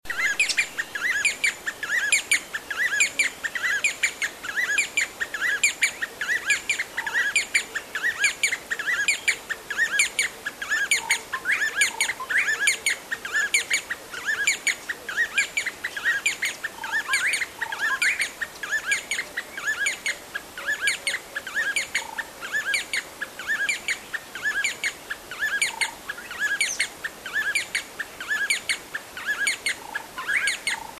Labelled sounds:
D'Arnaud's Barbet (Trachyphonus darnaudii)
- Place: Muska Lodge, Turmi, S. Omo, Ethiopia
- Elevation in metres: 921
- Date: 2010-02-12